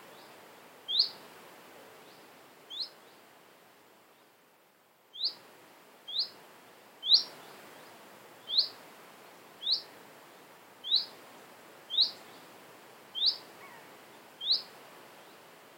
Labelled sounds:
Common Chiffchaff (Phylloscopus collybita)
- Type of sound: call